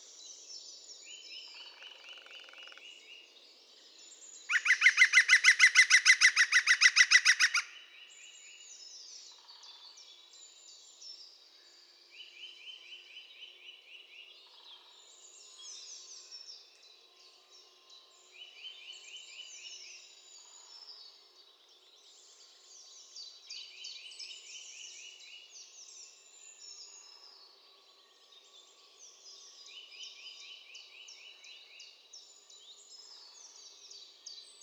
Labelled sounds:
European Green Woodpecker (Picus viridis)